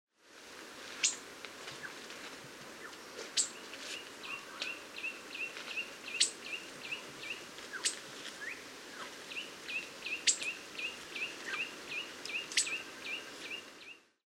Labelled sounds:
Sri Lanka Bush Warbler (Elaphrornis palliseri)
- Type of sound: call
- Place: Horton Plains, Sri Lanka
- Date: 2016-03-24 8:30
- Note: ID certainty 70%. Can be confused with local Squirrel species